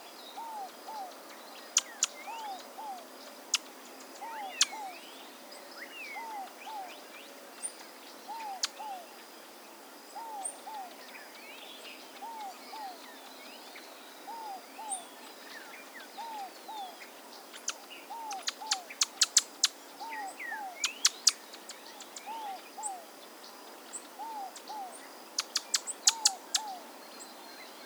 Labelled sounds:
Stripe-headed Sparrow (Peucaea ruficauda)